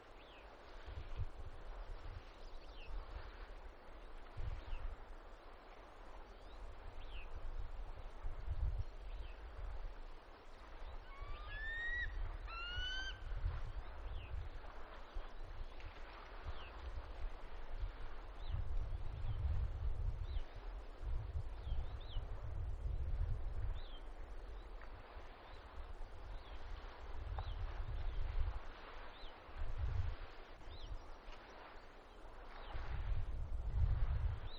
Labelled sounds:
Bald Eagle (Haliaeetus leucocephalus)
- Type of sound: call
- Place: Walker Lake Swan Island, Alaska, United States
- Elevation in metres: 218
- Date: 2014-06-15